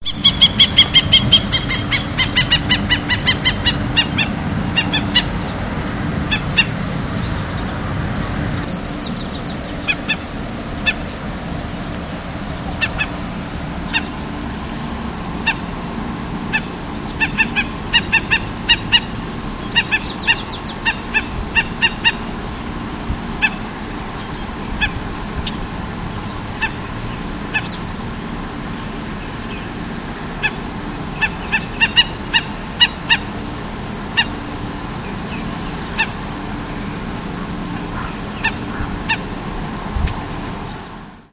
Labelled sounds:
Black-necked Stilt (Himantopus mexicanus)
- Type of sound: call
- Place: Aruba, Netherlands Antilles, Netherlands
- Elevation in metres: 0
- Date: 2012-11-12 08:00
- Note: several birds on the wetland